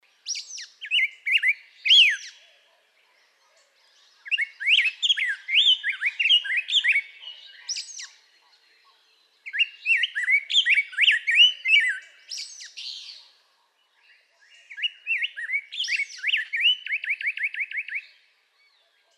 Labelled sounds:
Yellow Grosbeak (Pheucticus chrysopeplus)
- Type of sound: song
- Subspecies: dilutus
- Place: Minas Nuevas, Álamos, Sonora, Mexico
- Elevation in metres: 400
- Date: 2018-07-20 05:51
- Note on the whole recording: variety of song types, some with nice flourishes; individual No 1, second recording of it (other is XC445815); Arroyo Aguamarina